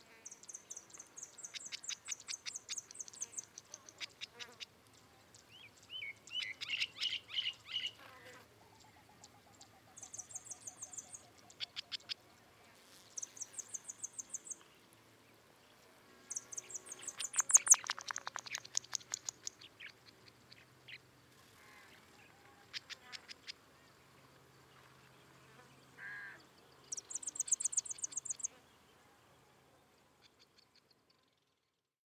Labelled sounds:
Madagascar Cisticola (Cisticola cherina)
- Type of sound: song